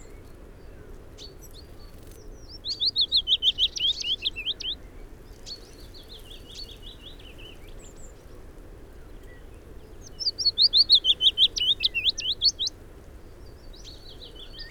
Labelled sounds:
Willow Warbler (Phylloscopus trochilus)
- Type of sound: song